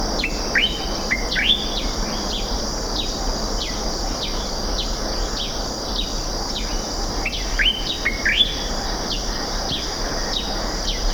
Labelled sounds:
Common Bulbul (Pycnonotus barbatus)
- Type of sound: song
- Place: Fajara Golf Course, Gambia
- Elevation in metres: 10
- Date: 1995-11-18